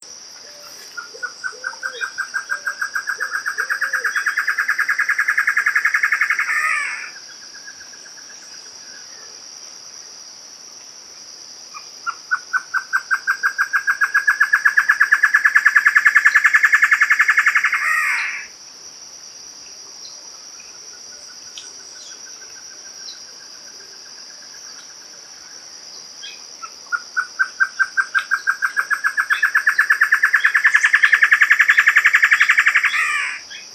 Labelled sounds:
Great Antshrike (Taraba major)
- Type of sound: song
- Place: Aparecida de Goiânia, Viveiro Madeira Real, Goiás, Brazil
- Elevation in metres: 750
- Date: 2022-03-26 7:21